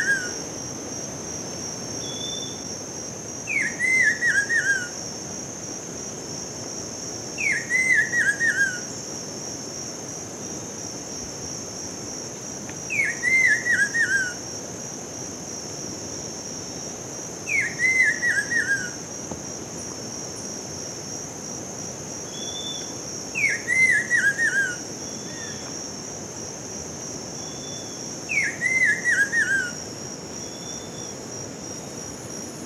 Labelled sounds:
Slate-colored Grosbeak (Saltator grossus)
- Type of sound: song